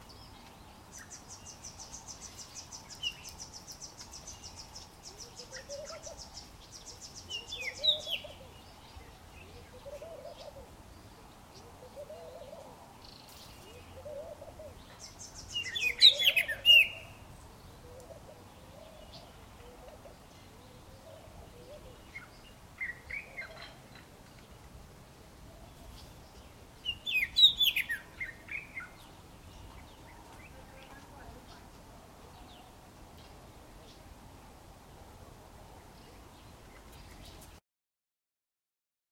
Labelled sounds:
Cape Rock Thrush (Monticola rupestris)
- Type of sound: song